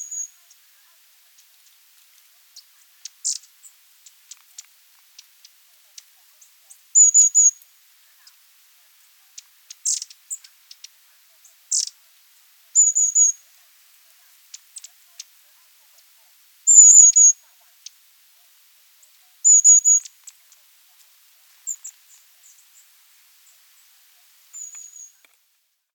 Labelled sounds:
Silver-throated Bushtit (Aegithalos glaucogularis)